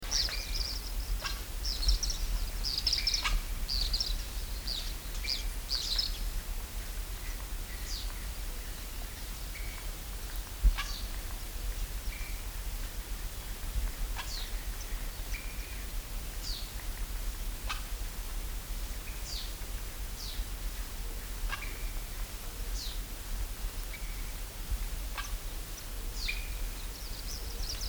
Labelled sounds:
Crested Oropendola (Psarocolius decumanus)
- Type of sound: call
- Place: Cristalino Jungle Lodge, MT, Brazil
- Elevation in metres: 240
- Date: 2004-06-14